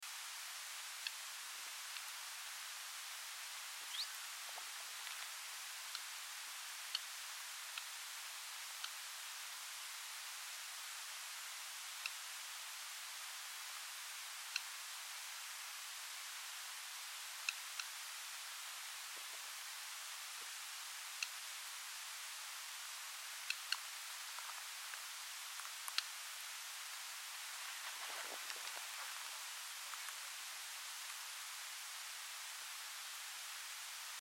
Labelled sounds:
Black Redstart (Phoenicurus ochruros)
- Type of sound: call
- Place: Schlappinerjoch, Gargellen, Bez. Bludenz, Vorarlberg, Austria
- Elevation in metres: 2200
- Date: 2020-09-18 06:30